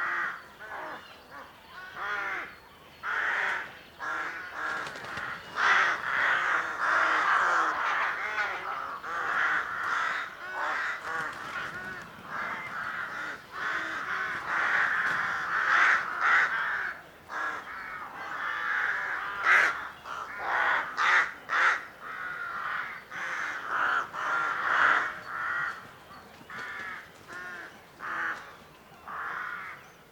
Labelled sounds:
Rook (Corvus frugilegus)
- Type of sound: call